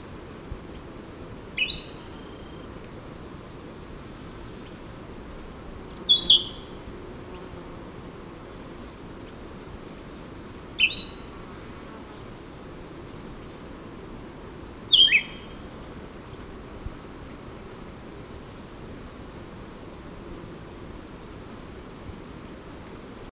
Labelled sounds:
Andean Solitaire (Myadestes ralloides)
- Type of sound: song